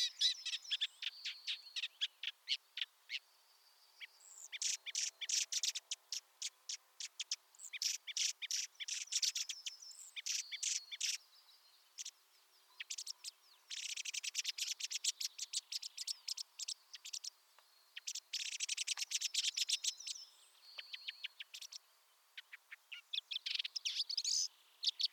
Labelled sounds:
Marsh Warbler (Acrocephalus palustris)
- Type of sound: song
- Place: Kniptjärn, Falun, Sweden
- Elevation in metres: 240
- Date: 2014-05-24 06:16
- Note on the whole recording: Song from a bird perched close to the top of a spruce next to a vast felling in the middle of the forest, not close to water. The bird was first quiet for a long time, then started singing with a lot of good mimicry, starting with Corn Bunting. After a while it flew away across the felling. Sunny and warm morning. Traffic noise has been filtered